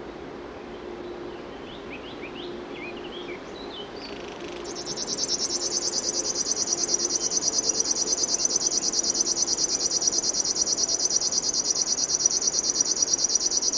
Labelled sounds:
River Warbler (Locustella fluviatilis)
- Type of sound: song